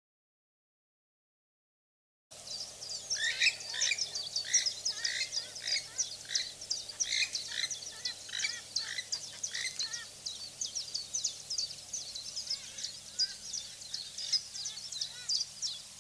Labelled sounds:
Western Swamphen (Porphyrio porphyrio)
- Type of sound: call